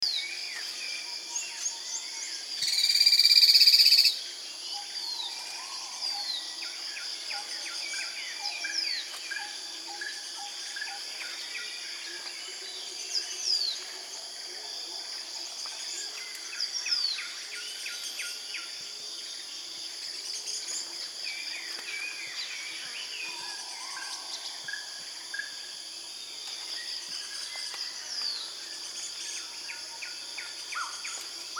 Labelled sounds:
Buff-rumped Woodpecker (Meiglyptes tristis)
- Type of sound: song
- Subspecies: grammithorax
- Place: Taman Negara: Merapoh entrance road, Pahang, Malaysia
- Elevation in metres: 180
- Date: 2016-08-24 08:52